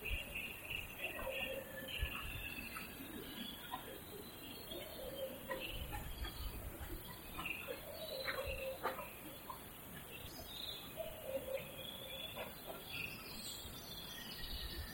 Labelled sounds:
Sunda Cuckoo (Cuculus lepidus)
- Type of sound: song
- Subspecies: lepidus
- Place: Mount Kerinci, West Sumatra, Sumatra, Indonesia
- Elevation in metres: 2100
- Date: 2015-02-26 06:00